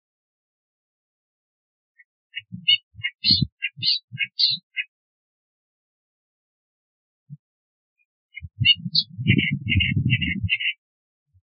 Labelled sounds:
Clamorous Reed Warbler (Acrocephalus stentoreus)
- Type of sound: song